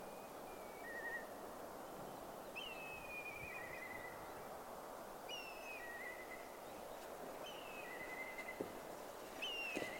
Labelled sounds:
Black Kite (Milvus migrans)
- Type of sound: song
- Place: Ribera d'Ebre (near Riba-roja d'Ebre), Tarragona, Catalonia, Spain
- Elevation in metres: 40
- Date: 2023-04-20 11:30